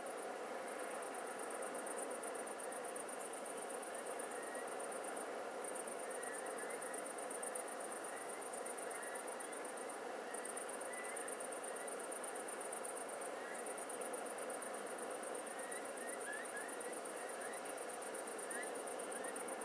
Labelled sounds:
Eurasian Curlew (Numenius arquata)
- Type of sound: nocturnal flight call